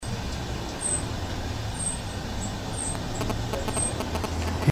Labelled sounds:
Golden-crowned Tanager (Iridosornis rufivertex)
- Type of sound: call
- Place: Parque Nacional Natural Chingaza, Cundinamarca, Colombia
- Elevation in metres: 3000
- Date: 2012-12-10 08:00